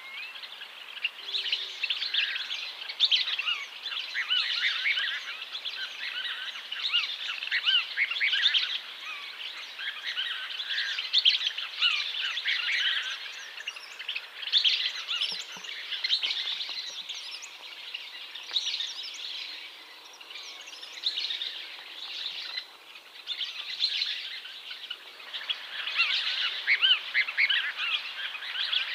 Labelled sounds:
Cassin's Kingbird (Tyrannus vociferans)
- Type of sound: dawn song